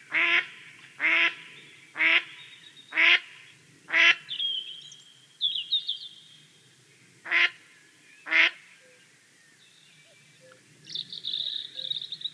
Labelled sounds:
Mallard (Anas platyrhynchos)
- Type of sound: call